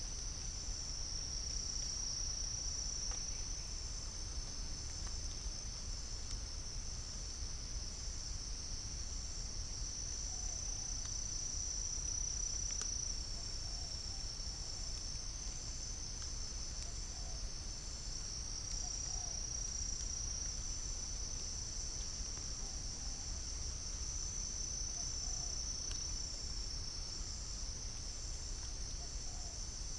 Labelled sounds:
Spotted Dove (Spilopelia chinensis)
- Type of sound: song
- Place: EFFORTS project, Oil palm plots, Sumatra, Jambi, Indonesia
- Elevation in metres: 70
- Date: 2017-09-02 08:00
- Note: Male on a Oil palm plantation singing for a long time interval. Recorded by Kevin Darras during EFFORTS project. Identified by Andres Angulo R